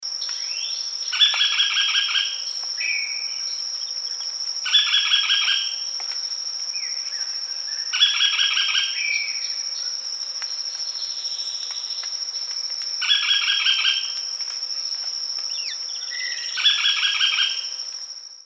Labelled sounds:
White-eyed Foliage-gleaner (Automolus leucophthalmus)
- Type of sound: song
- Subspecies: sulphurascens
- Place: Ubatuba, SP. Folha Seca, Brazil
- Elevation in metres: 30
- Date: 2001-01-05 06:45
- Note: Lowland forest